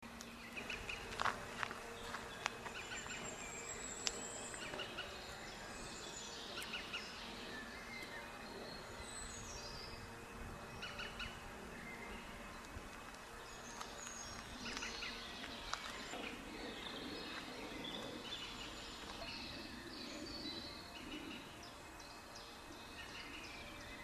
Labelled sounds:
Middle Spotted Woodpecker (Dendrocoptes medius)
- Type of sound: flight call
- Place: Königstuhl Heidelberg, Germany
- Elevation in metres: 550
- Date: 2018-05-11 08:00